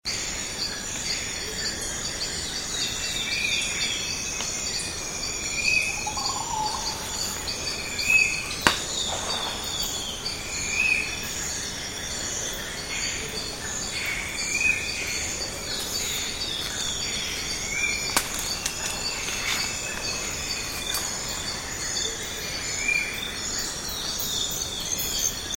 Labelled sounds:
Green Oropendola (Psarocolius viridis)
- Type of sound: ? song
- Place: Paragominas, PA, Brazil, Bacia
- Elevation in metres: 423
- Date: 2010-11-17 06:30